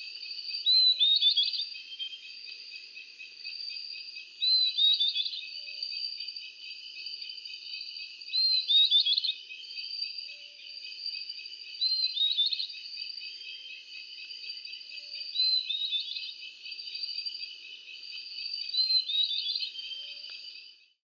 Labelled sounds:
Southern Beardless Tyrannulet (Camptostoma obsoletum)